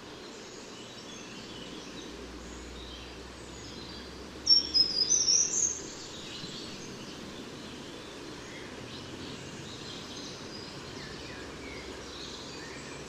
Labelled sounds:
Short-toed Treecreeper (Certhia brachydactyla)
- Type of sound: song